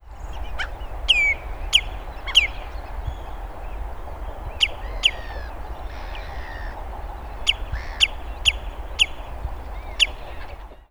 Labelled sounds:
Common Redshank (Tringa totanus)
- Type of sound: call
- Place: Lågskär, Lemland, Finland
- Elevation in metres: 10
- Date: 2014-06-22 04:50